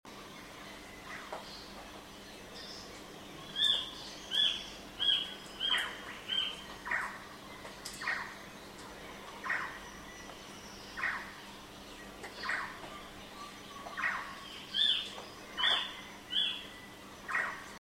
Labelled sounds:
Hornbill Friarbird (Philemon yorki)
- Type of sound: call
- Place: Cassowary House, Kuranda, Queensland, Australia
- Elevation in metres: 360
- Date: 2014-12-28 05:00
- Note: An unusual vocal from Hornbill Friarbird, I posted a similar cut earlier this year under mysteries but I now think this does belong to Hornbill Friarbird, there was one preliminary note that gave it away. It is a strange call, seldom given and seems to be a dawn vocalisation. I have not heard it from any other taxa in the Helmeted Friarbird complex